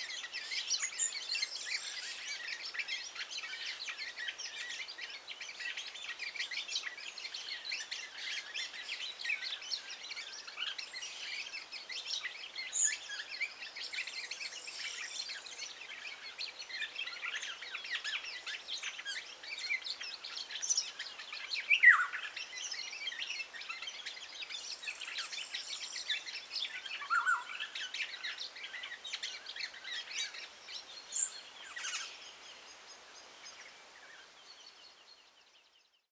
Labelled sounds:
Eurasian Golden Oriole (Oriolus oriolus)